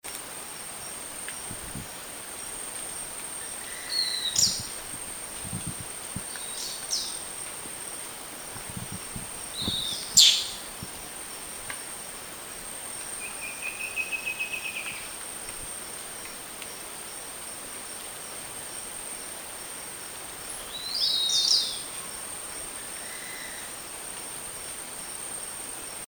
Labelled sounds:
Red-headed Manakin (Ceratopipra rubrocapilla)
- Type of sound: call, song
- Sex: male
- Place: Cristalino Jungle Lodge-Francisco Trail, Alta Floresta, State of Mato Grosso, Brazil
- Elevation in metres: 260
- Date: 2018-11-07 11:00
- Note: about 30-50ft away in mid story of terra firme forest. At least 5-6 adults participating in lek. Same group as XC445968